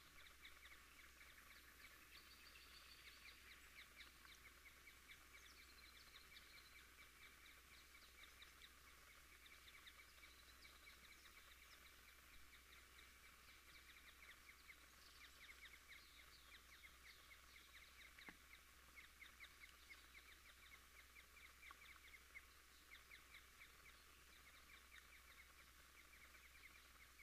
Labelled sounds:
Red Crossbill (Loxia curvirostra)
- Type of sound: call